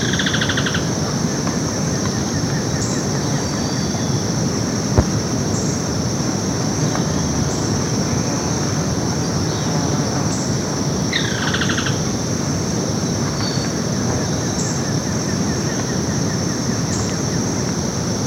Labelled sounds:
Collared Trogon (Trogon collaris)
- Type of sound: call